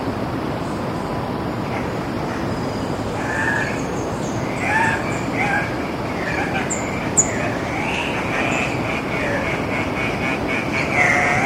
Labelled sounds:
Andean Cock-of-the-rock (Rupicola peruvianus)
- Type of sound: calling at lek